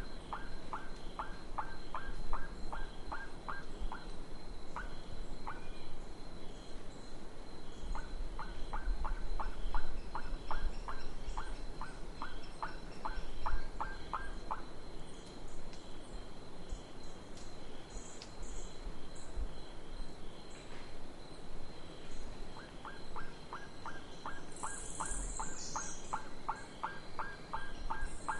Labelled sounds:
Cauca Guan (Penelope perspicax)
- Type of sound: call